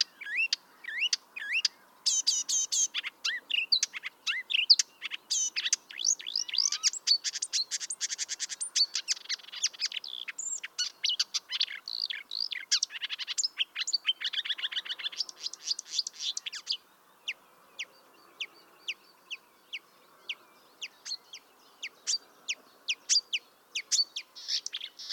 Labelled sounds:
Marsh Warbler (Acrocephalus palustris)
- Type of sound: song